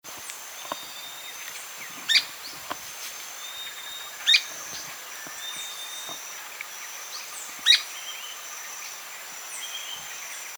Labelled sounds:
Rusty-backed Spinetail (Cranioleuca vulpina)
- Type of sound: call
- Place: Rio Teles Pires. Ilha Ariosto, Brazil
- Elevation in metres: 240
- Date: 2018-10-09 06:00
- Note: About 20ft away in grassy yard with scattered fruit trees on island with gallery forest